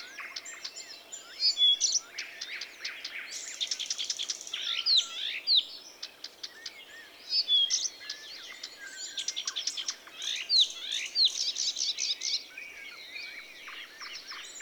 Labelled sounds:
Blyth's Reed Warbler (Acrocephalus dumetorum)